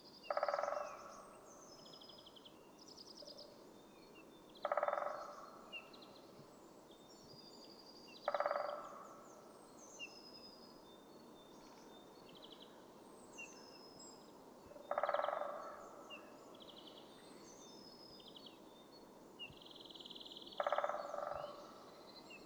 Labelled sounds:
Great Spotted Woodpecker (Dendrocopos major)
- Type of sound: drumming
- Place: Baggböle, Umeå, Västerbottens län, Sweden
- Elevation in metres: 10
- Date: 2018-04-01 07:00